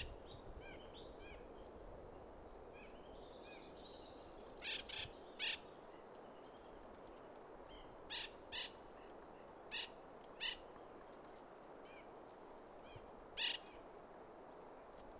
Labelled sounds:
White-breasted Nuthatch (Sitta carolinensis)
- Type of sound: call